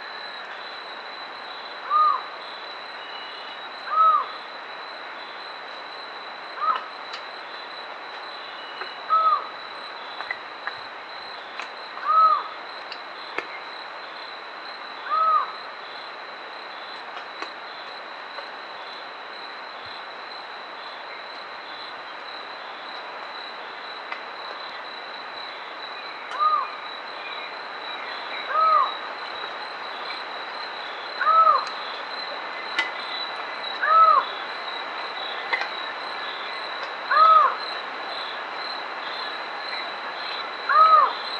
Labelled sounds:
Collared Forest Falcon (Micrastur semitorquatus)
- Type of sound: song